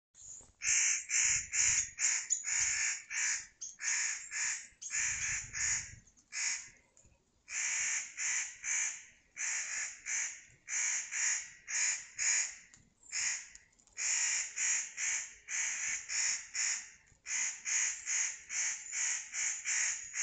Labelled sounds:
Spotted Nutcracker (Nucifraga caryocatactes)
- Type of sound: alarm call, call
- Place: Fagersta, Norberg Municipality, Västmanland County, Sweden
- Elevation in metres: 160
- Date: 2022-09-24 11:00